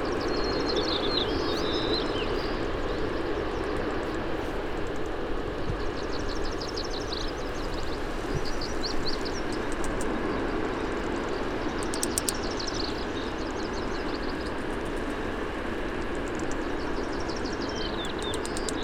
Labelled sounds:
Lazuli Bunting (Passerina amoena)
- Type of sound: song